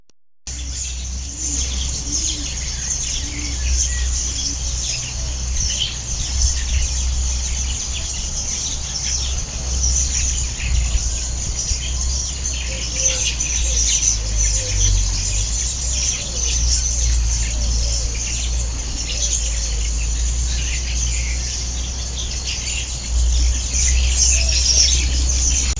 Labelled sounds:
Rosy Starling (Pastor roseus)
- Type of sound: call, song
- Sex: female, male
- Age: adult
- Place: Malo, Provincia di Vicenza, Veneto, Italy
- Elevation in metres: 120
- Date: 2020-05-30 17:30